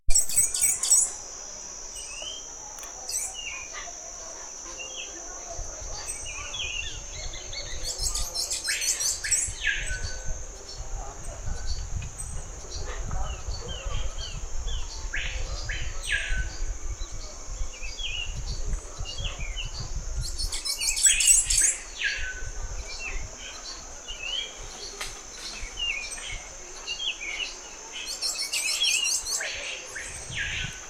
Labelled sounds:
Swallow Tanager (Tersina viridis)
- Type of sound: song
- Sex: male
- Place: Caracaraí, Roraima, Brazil
- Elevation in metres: 100
- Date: 2016-01-22 09:00